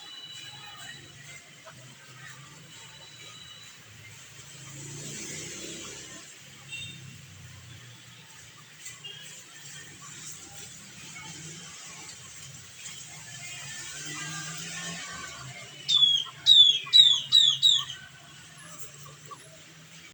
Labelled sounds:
Southern Beardless Tyrannulet (Camptostoma obsoletum)